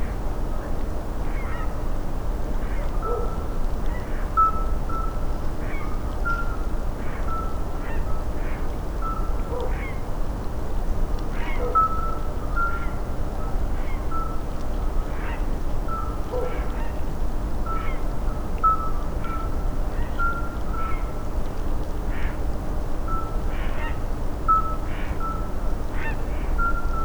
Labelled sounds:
Grey Heron (Ardea cinerea)
- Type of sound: nocturnal flight call